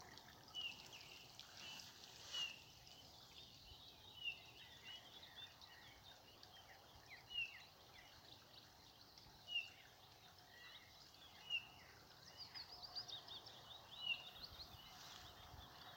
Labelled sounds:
Eurasian Bullfinch (Pyrrhula pyrrhula)
- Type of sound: call
- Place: VIELSALM Route de Saint-Vith (near Vielsalm), Luxembourg, Région Wallonne, Belgium
- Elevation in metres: 360
- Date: 2021-05-14 11:00